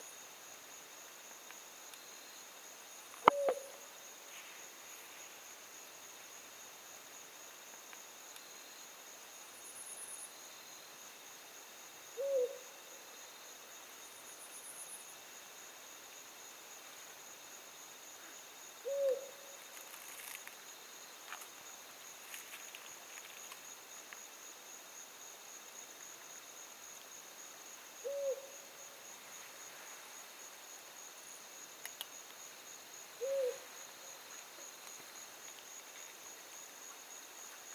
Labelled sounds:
Mottled Wood Owl (Strix ocellata)
- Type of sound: call
- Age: adult
- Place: Thane (near Tanasa), Konkan Division, Maharashtra, India
- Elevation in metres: 120
- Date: 2023-02-08 06:30
- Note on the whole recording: Early morning calls from single individual